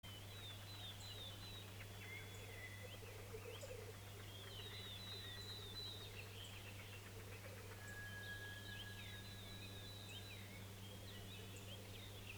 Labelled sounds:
Black Grouse (Lyrurus tetrix)
- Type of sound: song
- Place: Surgutsky District, Khanty-Mansiyskiy avtonomnyy okrug, Russian Federation
- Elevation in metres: 60
- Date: 2018-05-29 01:00